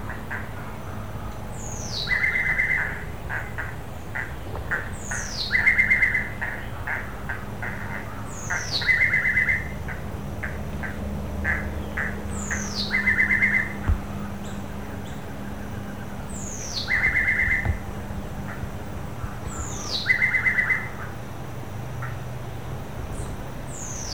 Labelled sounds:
White-mantled Barbet (Capito hypoleucus)
- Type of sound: call
- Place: Estacion La Pradera (parte alta), Municipio Don Matias, Antioquia, Colombia
- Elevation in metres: 1550
- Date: 2000-06-19 10:41